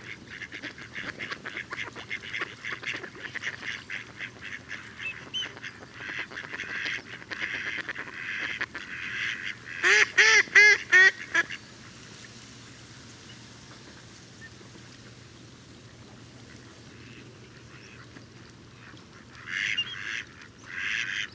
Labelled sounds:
Mallard (Anas platyrhynchos)
- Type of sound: call